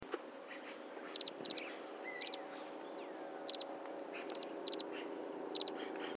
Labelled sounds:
White-banded Swallow (Atticora fasciata)
- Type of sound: flight call
- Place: Peninsula Atalaya, Ucayali Region, Peru
- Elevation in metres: 220
- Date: 2013-09-26 16:56
- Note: Birds in flight. Highpass 300Hz, volume up